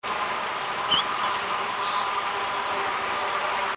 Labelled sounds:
Red-breasted Flycatcher (Ficedula parva)
- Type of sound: call
- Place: Sultanpur Bird Sanctuary, India
- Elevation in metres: 220
- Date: 2012-11-02 11:30
- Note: Seen calling in thick tangled vegetation next to the trail